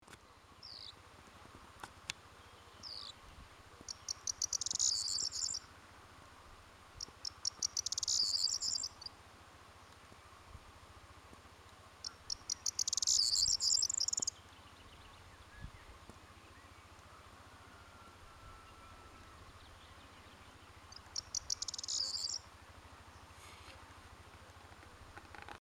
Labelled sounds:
Corn Bunting (Emberiza calandra)
- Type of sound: song
- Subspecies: calandra
- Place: Toky, Pidvolochys'kyi district, Ternopil's'ka oblast, Ukraine
- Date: 2021-03-29 18:21